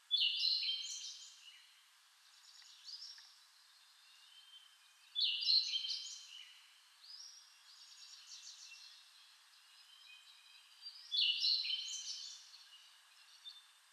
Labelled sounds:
Orange-billed Nightingale-Thrush (Catharus aurantiirostris)
- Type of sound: song